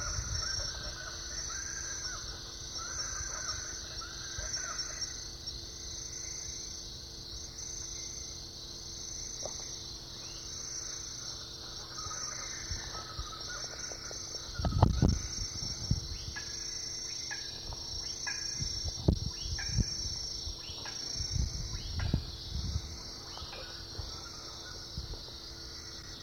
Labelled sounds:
Rufous-bellied Chachalaca (Ortalis wagleri)
- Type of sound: call